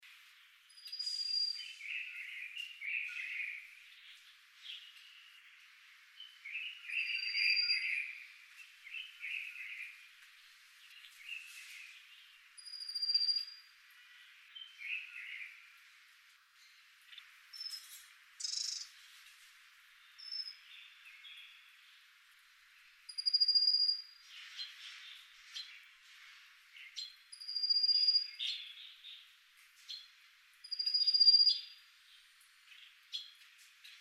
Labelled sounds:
Rufous-faced Warbler (Abroscopus albogularis)
- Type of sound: song
- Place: Outer Ring Forest Belt, Minhang, Shanghai, China
- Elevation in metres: 10
- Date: 2020-03-31 06:51